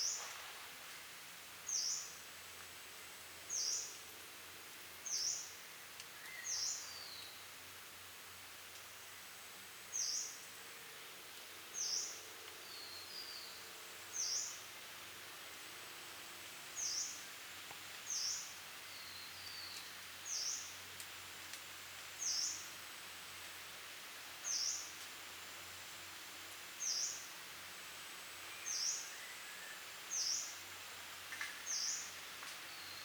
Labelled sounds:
Yellow-browed Warbler (Phylloscopus inornatus)
- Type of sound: call